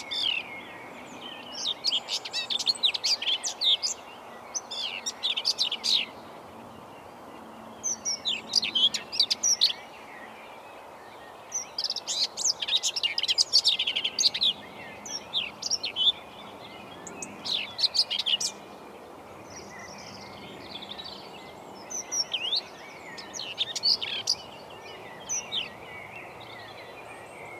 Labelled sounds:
Common Whitethroat (Curruca communis)